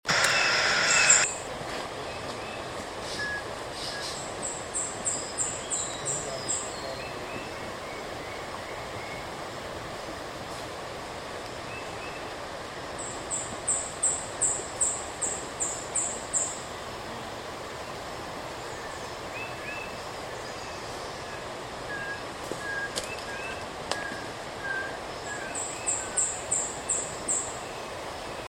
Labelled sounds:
Spectacled Tetraka (Xanthomixis zosterops)
- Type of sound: call
- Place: Chez Aroll, Masoala NP, Madagascar
- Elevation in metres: 200
- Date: 2013-11-10 10:30
- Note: Edited out a voice early in the cut, the sharp tik tik notes are the tetraka